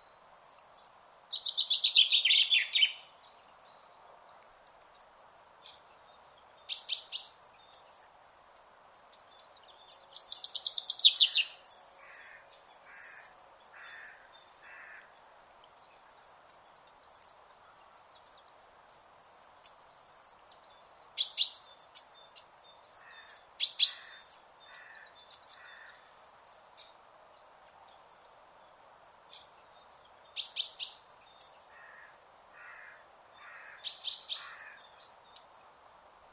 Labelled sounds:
Common Chaffinch (Fringilla coelebs)